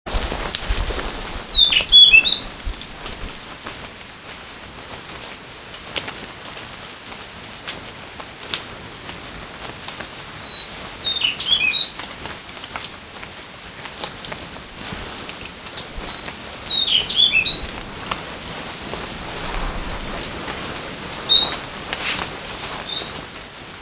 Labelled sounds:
White-bellied Blue Robin (Sholicola albiventris)
- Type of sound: call
- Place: Munnar, Kerala, India
- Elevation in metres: 1500
- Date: 2012-12-07 17:31